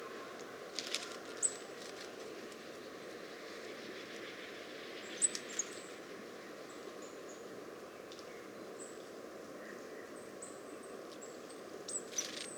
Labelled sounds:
Great Tit (Parus major)
- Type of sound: flight call
- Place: Place du Théâtre - Marche Saint-Romain (near Sèvres), Hauts-de-Seine, Île-de-France, France
- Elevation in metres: 50
- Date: 2020-11-07 08:30